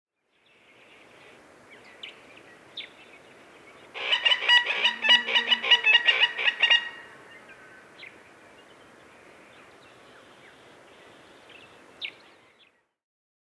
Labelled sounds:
Black Currawong (Strepera fuliginosa)
- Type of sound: song
- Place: Cradle Mountain, Kentish Council, Tasmania, Australia
- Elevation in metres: 900
- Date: 2020-11-26 07:00